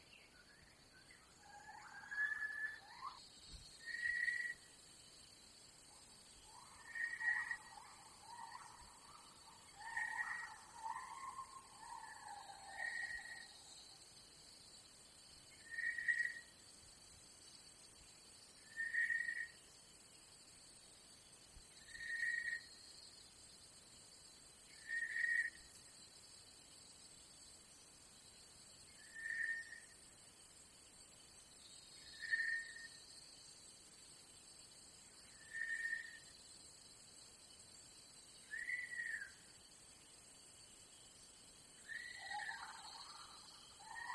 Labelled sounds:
Rufous-tailed Shama (Copsychus pyrropygus)
- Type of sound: song